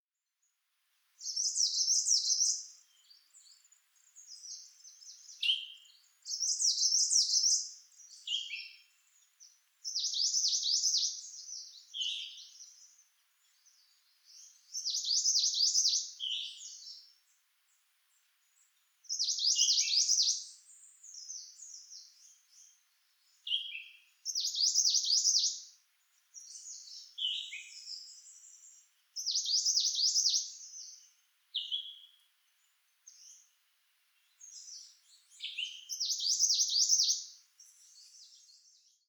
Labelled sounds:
Davison's Leaf Warbler (Phylloscopus intensior)
- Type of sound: song
- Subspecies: intensior
- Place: Phou Sam Soum, Xiangkhouang, Laos
- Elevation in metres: 2400
- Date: 2023-04-23 11:00